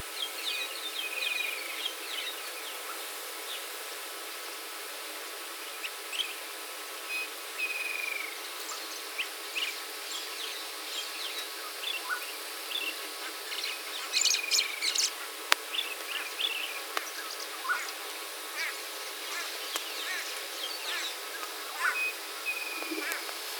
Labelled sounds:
Striped Kingfisher (Halcyon chelicuti)
- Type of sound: song
- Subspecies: chelicuti
- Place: Meru National Park, Meru County, Kenya
- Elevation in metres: 650
- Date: 2024-03-07 11:12
- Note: Bird singing sone distance away in arid palm and thorn scrub. Recording amplified, noise below 300 kHz and electrical hums around 360 kHz and 930 kHz removed using Audacity